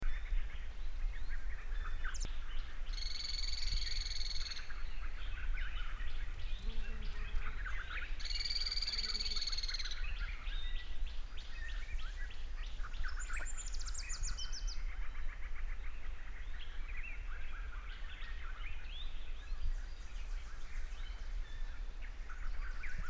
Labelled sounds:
Gabon Woodpecker (Dendropicos gabonensis)
- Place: Belize, Cabinda, Angola
- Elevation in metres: 360
- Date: 2022-09-25 10:00
- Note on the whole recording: First record of Gabon Woodpecker for Angola. Associated with the following publication: Mills MSL, Ferreira R, Vaz Pinto P. 2023. Twenty-three new bird species for Angola, including Mayombe National Park in Cabinda Province, and other noteworthy records. Ostrich 2023: 1-8